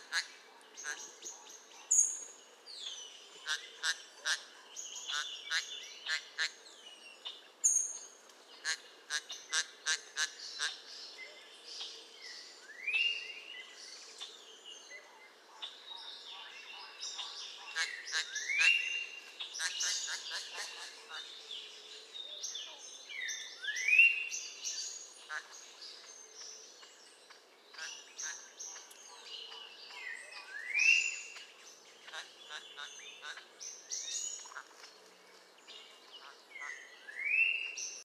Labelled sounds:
Masked Tityra (Tityra semifasciata)
- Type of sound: call